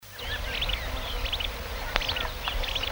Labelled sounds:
Tawny-crowned Pygmy Tyrant (Euscarthmus meloryphus)
- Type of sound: song
- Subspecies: paulus
- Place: Sabana Grande (aprox 20 km al W de la ciudad de Riohacha), Municipio Riohacha, La Guajira, Colombia
- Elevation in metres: 3
- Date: 2000-11-01